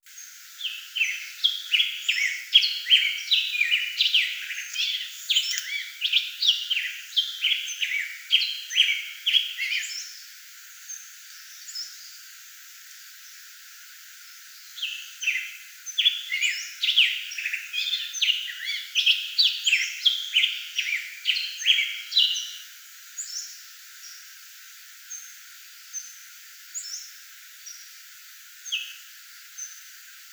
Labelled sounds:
Black-headed Grosbeak (Pheucticus melanocephalus)
- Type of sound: song
- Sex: male
- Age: adult
- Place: Myrtle Point, Coos County, Oregon, United States
- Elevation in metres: 110
- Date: 2021-05-10 11:09